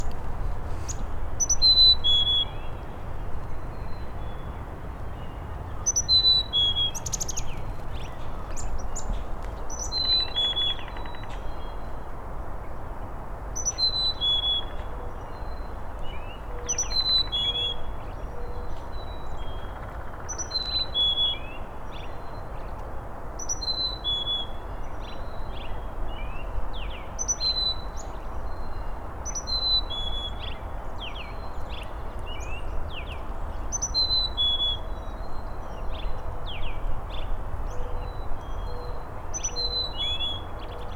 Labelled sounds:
Black-capped Chickadee (Poecile atricapillus)
- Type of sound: song
- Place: Environmental Learning Center, Fort Collins, Larimer Cty., Colorado, United States
- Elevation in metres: 1488
- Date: 2012-04-10 09:12
- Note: more traditional chickadee song